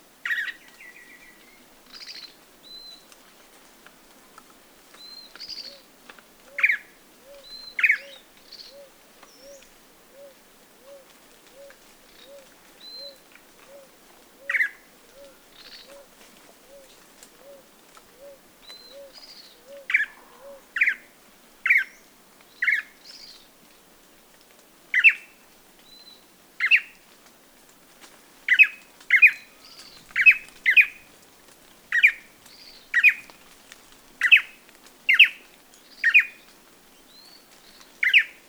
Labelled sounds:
Long-billed Wren (Cantorchilus longirostris)
- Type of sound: chamado